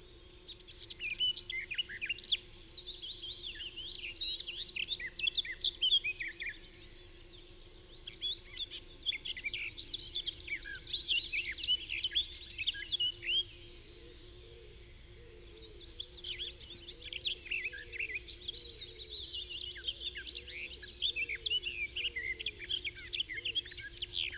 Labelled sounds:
Garden Warbler (Sylvia borin)
- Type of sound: song